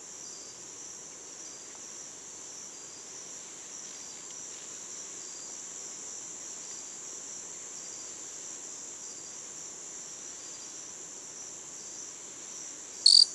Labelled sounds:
Short-tailed Pygmy Tyrant (Myiornis ecaudatus)